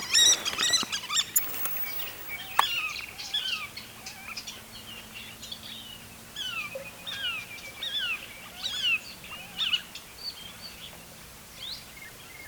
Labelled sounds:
Shikra (Accipiter badius)
- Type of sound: call